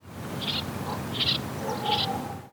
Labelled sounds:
Little Tern (Sternula albifrons)
- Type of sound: flight call
- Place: Salinas da Ribeira do Almargem, Tavira, Faro, Portugal
- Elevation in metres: 0
- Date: 2021-08-05 09:41